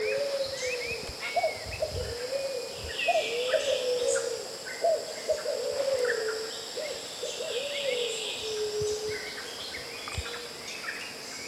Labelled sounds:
Red-billed Pigeon (Patagioenas flavirostris)
- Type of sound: song
- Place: Barranca el Choncho, Jalisco 200 -, Mexico
- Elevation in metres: 350
- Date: 2002-03-29 07:00